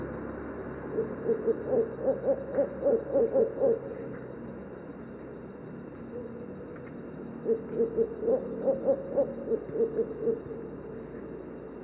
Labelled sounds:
Spotted Wood Owl (Strix seloputo)
- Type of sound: call
- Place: Forest near Sabang, Puerto Princesa, Palawan, MIMAROPA, Philippines
- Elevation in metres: 90
- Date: 2016-05-10 20:00